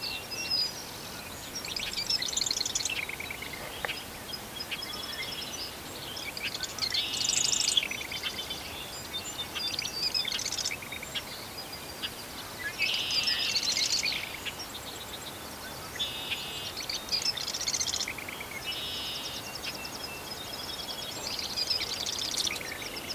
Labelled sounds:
Marsh Wren (Cistothorus palustris)
- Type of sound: song